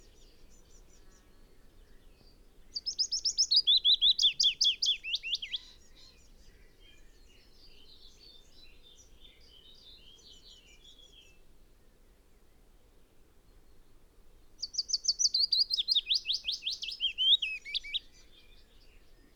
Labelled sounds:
Willow Warbler (Phylloscopus trochilus)
- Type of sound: song
- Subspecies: trochilus
- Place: Ryedale District (near West Lutton), North Yorkshire, England, United Kingdom
- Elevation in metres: 90
- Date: 2022-05-17 06:36